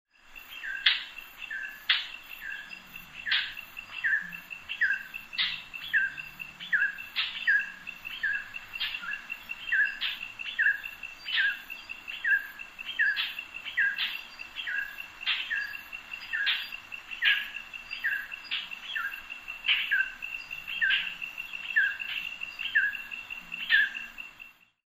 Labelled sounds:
Grey-headed Bristlebill (Bleda canicapillus)
- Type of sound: call
- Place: Atewa Range, Sagyimase, Ghana
- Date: 2022-03-11 17:30